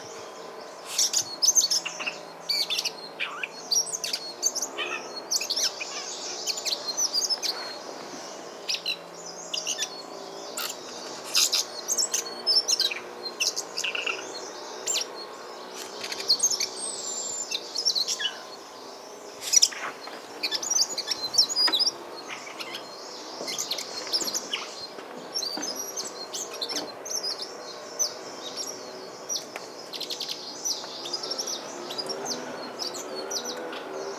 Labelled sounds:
Himalayan Shortwing (Brachypteryx cruralis)
- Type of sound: song
- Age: adult
- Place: Ang Ka Summit Trail, Doi Inthanon National Park, Thailand
- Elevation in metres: 2500
- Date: 2024-02-27 06:30